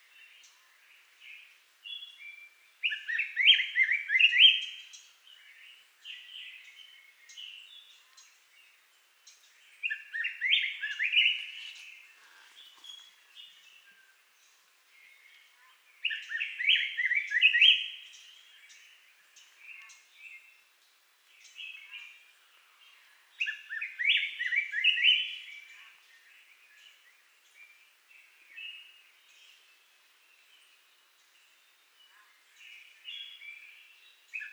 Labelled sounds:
Yellow Grosbeak (Pheucticus chrysopeplus)
- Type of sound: song